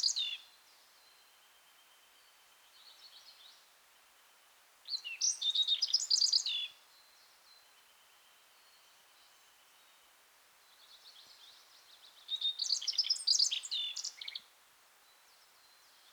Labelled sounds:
Black-faced Bunting (Emberiza spodocephala)
- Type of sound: song